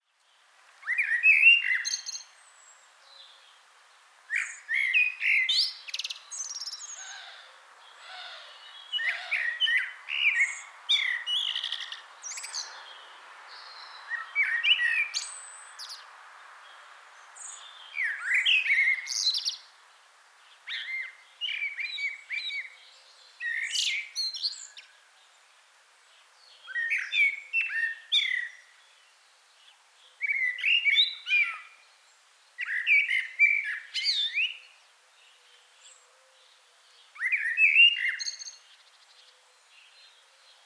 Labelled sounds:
Common Blackbird (Turdus merula)
- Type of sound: song
- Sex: male
- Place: Tychy Hetmańska (near Tychy), Tychy, śląskie, Poland
- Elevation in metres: 260
- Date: 2019-03-10 06:00
- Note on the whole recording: City area, high pass filter 900 Hz, ZOOM H1